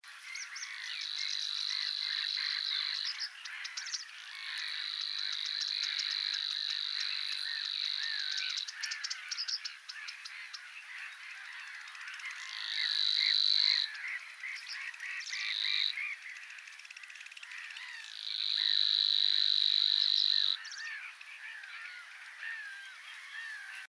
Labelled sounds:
Savi's Warbler (Locustella luscinioides)
- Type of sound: song
- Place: D, BB, OPR, Linum, Fischteiche, Germany
- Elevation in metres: 30
- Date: 2019-04-30 10:26